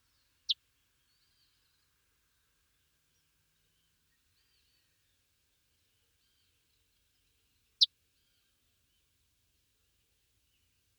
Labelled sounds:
Eastern Meadowlark (Sturnella magna)
- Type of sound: call